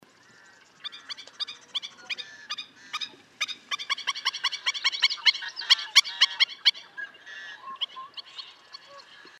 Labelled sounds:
Black-necked Stilt (Himantopus mexicanus)
- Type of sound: call
- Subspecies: mexicanus
- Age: adult
- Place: Bear River Migratory Bird Refuge, Box Elder County, UT, United States
- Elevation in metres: 1300
- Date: 2018-06-15 06:12
- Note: calls in flight